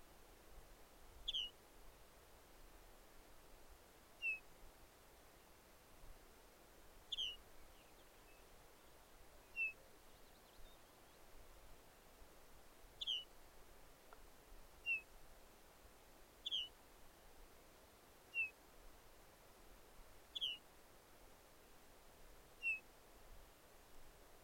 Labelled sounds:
Lapland Longspur (Calcarius lapponicus)
- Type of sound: alarm call